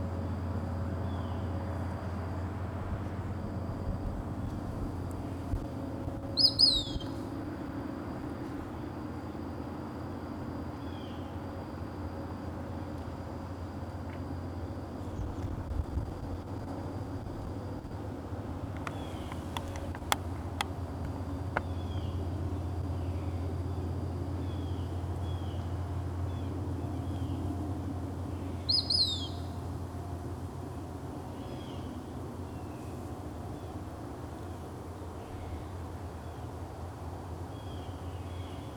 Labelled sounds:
Mississippi Kite (Ictinia mississippiensis)
- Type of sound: call
- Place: 9 (near Bossier City), Bossier Parish, Louisiana, United States
- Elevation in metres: 50
- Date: 2015-09-13 08:30
- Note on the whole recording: Adult. The second recording after xc278993. Twelve calls, first at 0:16 The bird continued to call concealed in the top of the pecan. A few poor photos made at this time. The juv Red-tailed Hawk also remained perched in the dead sycamore